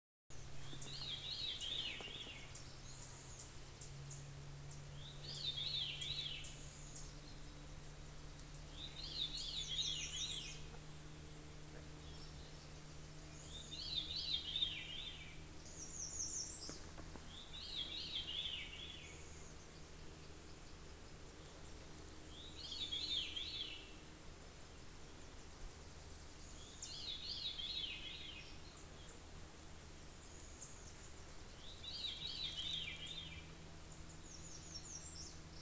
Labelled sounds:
Veery (Catharus fuscescens)
- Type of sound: song
- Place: Abitibi-Ouest (near Duparquet), Abitibi-Témiscamingue, Québec, Canada
- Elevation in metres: 280
- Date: 2023-05-31 21:00
- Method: in the hand